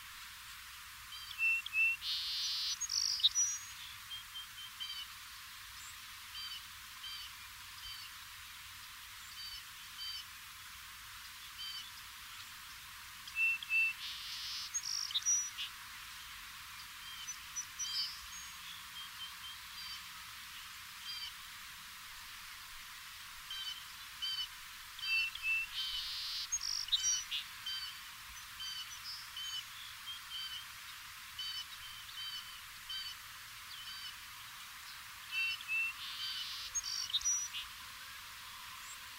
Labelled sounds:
Song Sparrow (Melospiza melodia)
- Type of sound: song